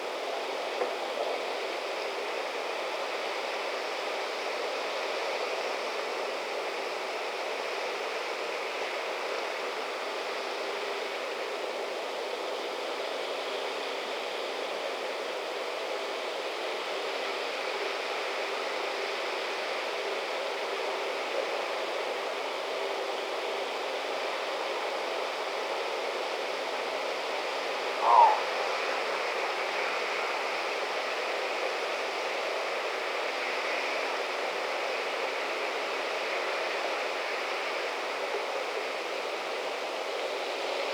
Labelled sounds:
Eurasian Bittern (Botaurus stellaris)
- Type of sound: nocturnal flight call